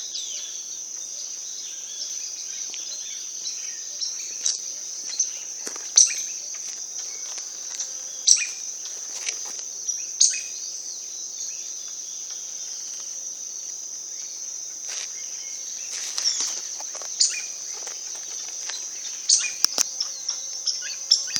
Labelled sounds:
Groove-billed Ani (Crotophaga sulcirostris)
- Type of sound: call